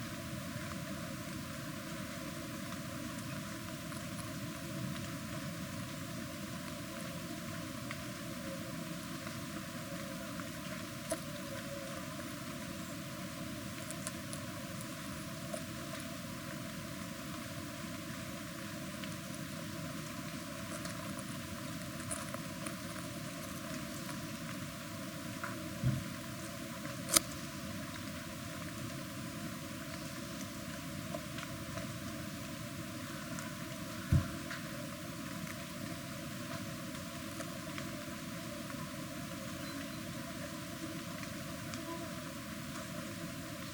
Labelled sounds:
Common Blackbird (Turdus merula)